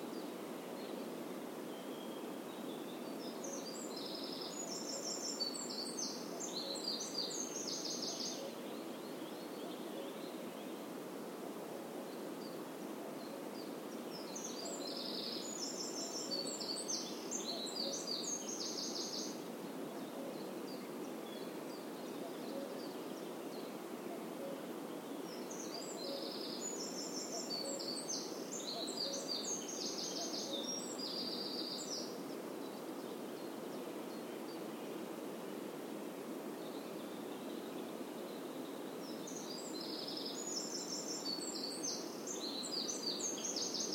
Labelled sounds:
Eurasian Wren (Troglodytes troglodytes)
- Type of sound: song